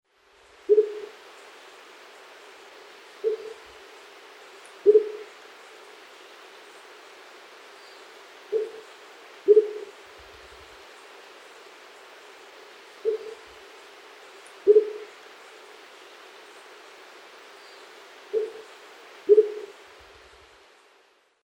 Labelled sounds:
Andean Motmot (Momotus aequatorialis)
- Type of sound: song
- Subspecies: aequatorialis
- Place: Napo: 'Cabañas San Isidro', 1-2 km SW Cosanga, Ecuador
- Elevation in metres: 2000
- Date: 1997-03-06